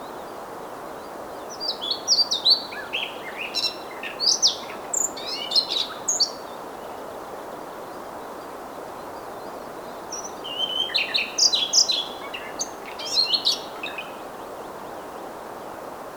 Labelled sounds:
Siberian Rubythroat (Calliope calliope)